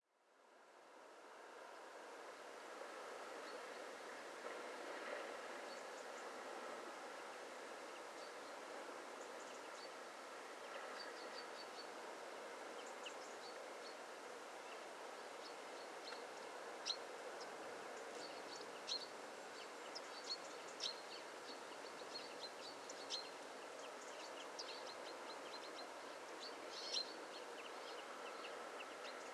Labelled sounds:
Common Chaffinch (Fringilla coelebs)
- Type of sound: flight call
- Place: Landsort, Nynäshamn Municipality, Stockholms län, Sweden
- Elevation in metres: 10
- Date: 2022-09-30 06:00